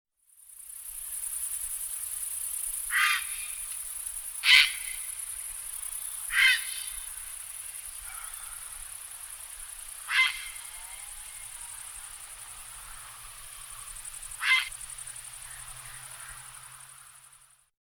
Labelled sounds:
Grey Heron (Ardea cinerea)
- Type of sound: call, flight call
- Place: Laarne, East Flanders, Flemish Region, Belgium
- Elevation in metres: 10
- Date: 2006-06-22 15:00
- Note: Locatie: Kalkense Meersen, molenmeers, grasland en hooiland met sloten, rietboorden en knotwilgen